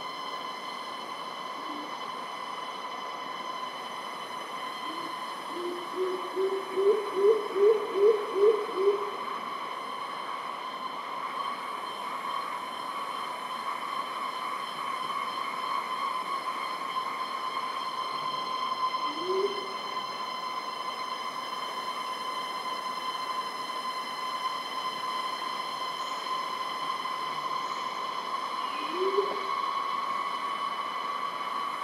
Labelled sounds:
Superb Fruit Dove (Ptilinopus superbus)
- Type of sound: song